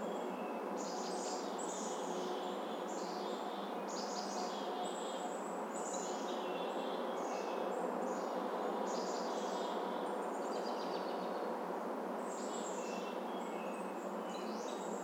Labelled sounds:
Pileated Woodpecker (Dryocopus pileatus)
- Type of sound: drumming